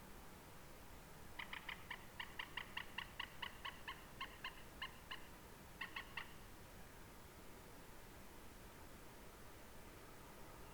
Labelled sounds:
Common Moorhen (Gallinula chloropus)
- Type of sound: nocturnal flight call
- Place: Great Britain (near Meadowfield), County Durham, England, United Kingdom
- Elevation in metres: 80
- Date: 2021-02-28 02:30